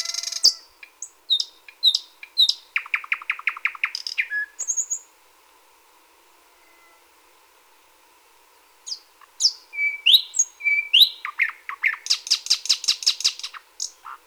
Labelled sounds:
Thrush Nightingale (Luscinia luscinia)